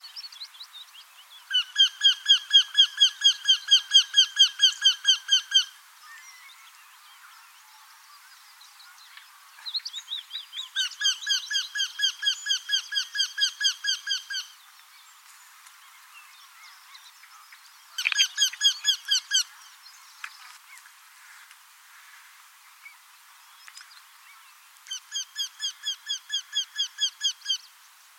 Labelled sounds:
Eurasian Wryneck (Jynx torquilla)
- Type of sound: song
- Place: Schiermonnikoog, Friesland, Netherlands
- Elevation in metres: 10
- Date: 2014-04-29 14:00